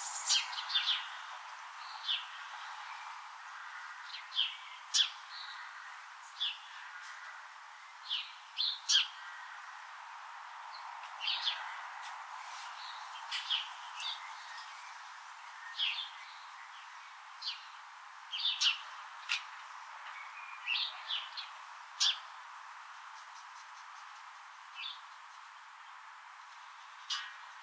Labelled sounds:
House Sparrow (Passer domesticus)
- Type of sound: call